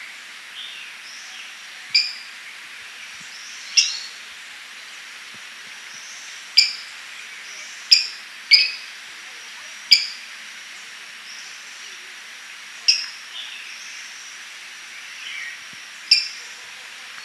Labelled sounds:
White-bellied Tody-Tyrant (Hemitriccus griseipectus)